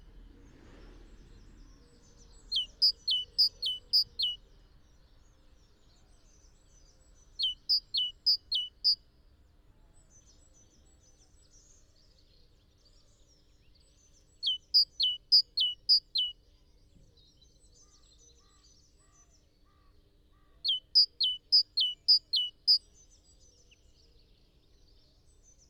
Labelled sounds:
Great Tit (Parus major)